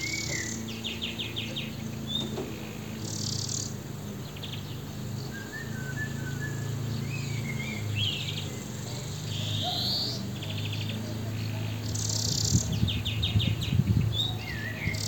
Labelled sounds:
European Greenfinch (Chloris chloris)
- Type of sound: song